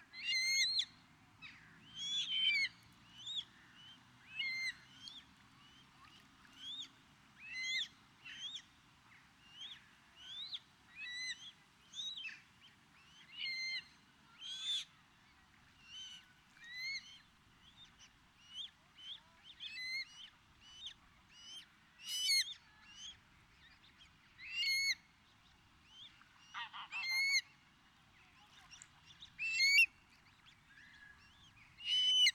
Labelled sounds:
Eurasian Coot (Fulica atra)
- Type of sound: begging call